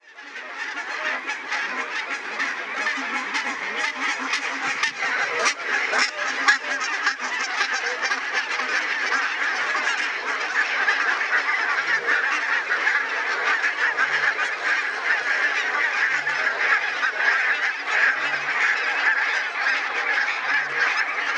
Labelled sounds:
Barnacle Goose (Branta leucopsis)
- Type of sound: flight call
- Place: Hjälstaviken, Husby-Sjutolft, Uppland, Sweden
- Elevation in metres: 0
- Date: 2020-05-02 21:09
- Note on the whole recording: Recorded: • call, in chorus, ka kaw, at e.g. 0:29.7 General observations: High grasses on moisty ground close to a shallow flatland lake. Around thousand geese lift from ground and pass by. Other distinguishable species: • Eurasian Bittern Botaurus stellaris, song, uh-whump, at 0:13.7 (very vaguely) • Savi's Warbler, Locustella luscinioides, song, surrrrrrrrr..., at e.g. 1:08 (very vaguely) Sound classification and rendering: Svensson, Mullarney and Zetterström, 2009, Collins Bird Guide, Second Edition, HarperCollinsPublishers Recording equipment: Dodotronic Hi-sound Stereo AOL Parabolic Microphone, Olympus LS-P4 Recorder